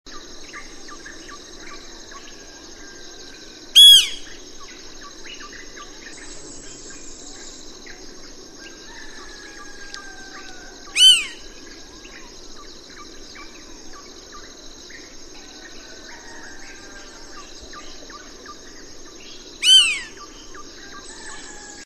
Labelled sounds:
Banded Woodpecker (Chrysophlegma miniaceum)
- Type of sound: call
- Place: Sukadana, West Kalimantan, Borneo, Indonesia
- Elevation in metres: 20
- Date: 1999-09-07